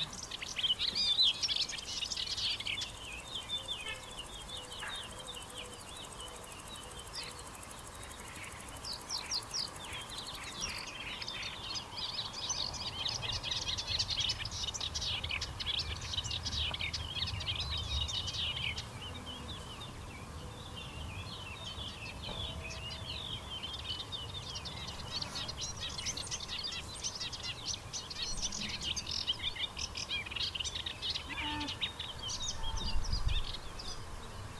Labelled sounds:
Melodious Warbler (Hippolais polyglotta)
- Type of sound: song